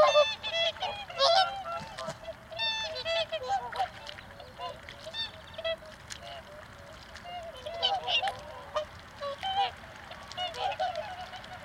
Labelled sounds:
Whooper Swan (Cygnus cygnus)